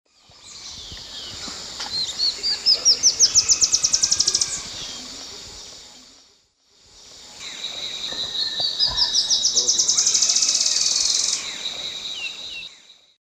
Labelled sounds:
Chestnut-shouldered Antwren (Euchrepomis humeralis)
- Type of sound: song
- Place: Orellana: 'Tiputini Biodiversity Station', Ecuador
- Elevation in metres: 235